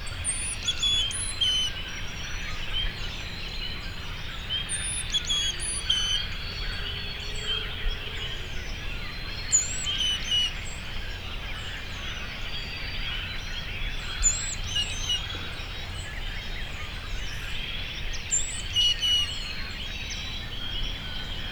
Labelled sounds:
Carolina Chickadee (Poecile carolinensis)